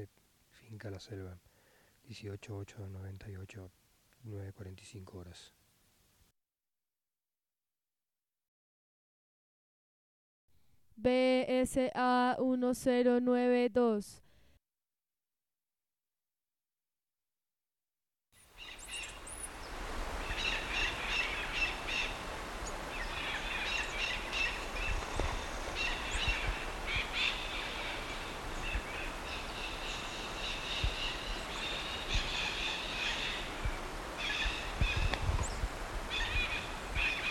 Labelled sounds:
Golden-plumed Parakeet (Leptosittaca branickii)
- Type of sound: call